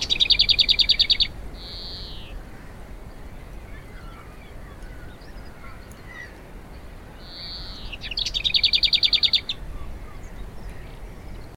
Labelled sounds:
Lesser Whitethroat (Curruca curruca)
- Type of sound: song